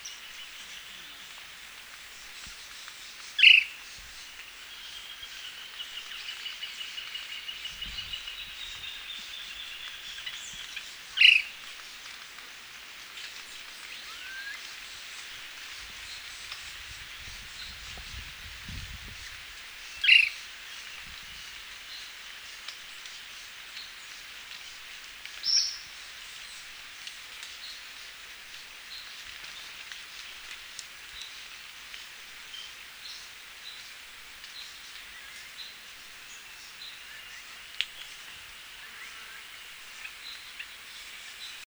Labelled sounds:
Short-crested Flycatcher (Myiarchus ferox)
- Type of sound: call